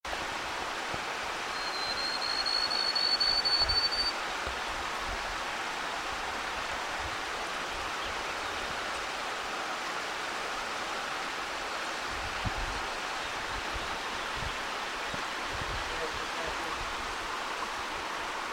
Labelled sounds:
Luzon Water Redstart (Phoenicurus bicolor)
- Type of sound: call, song
- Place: Luzon; Mt. Polis, Philippines
- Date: 2010-04-12
- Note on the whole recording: Previously published on AVoCet as AV10858. Certainty: 100%. ID determined by: seen. GPS: estimate from GPS